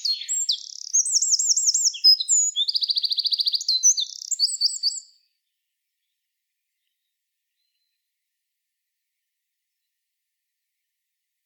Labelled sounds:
Eurasian Wren (Troglodytes troglodytes)
- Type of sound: song